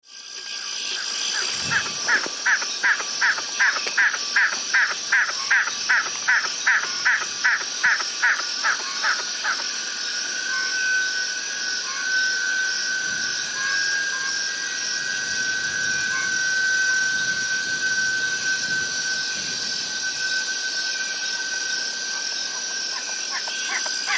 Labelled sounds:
Giant Snipe (Gallinago undulata)
- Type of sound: song
- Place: Boa Nova, Wet Forest, state of Bahia, Brazil
- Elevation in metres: 700
- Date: 2013-01-05 18:30